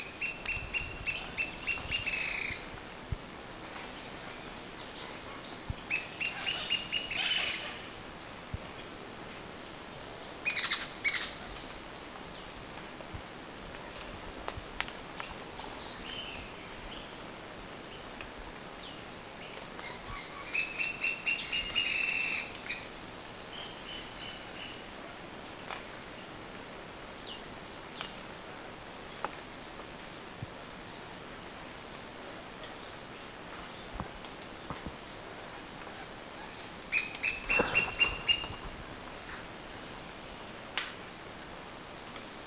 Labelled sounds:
Plumbeous-crowned Tyrannulet (Phyllomyias plumbeiceps)
- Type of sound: call, song
- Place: Canaan - Ratachal 1, Peru
- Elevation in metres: 2100
- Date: 2022-07-07 08:00